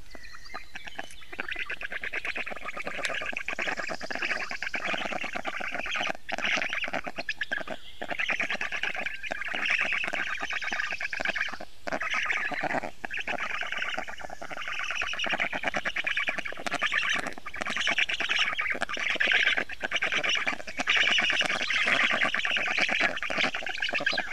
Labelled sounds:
Black Stork (Ciconia nigra)